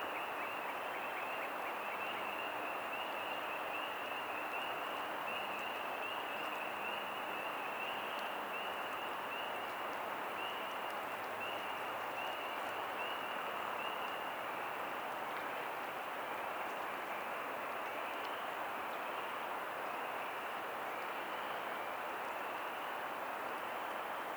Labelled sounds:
Pickerel Frog (Lithobates palustris)
- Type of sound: advertisement call